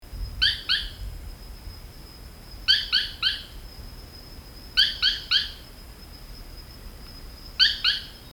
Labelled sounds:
Azure-hooded Jay (Cyanolyca cucullata)
- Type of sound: call
- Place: La esperanza, Mpio. Copaltepec, Ixtlan, Oaxaca. N17.38'7'' W96.34'24'', Mexico
- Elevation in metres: 1650
- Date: 2003-10-26 17:30
- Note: MZFC#0255